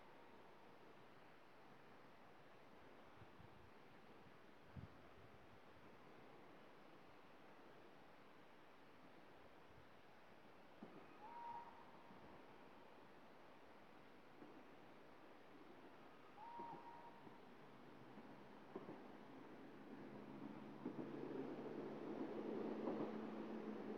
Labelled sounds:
Common Crane (Grus grus)
- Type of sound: call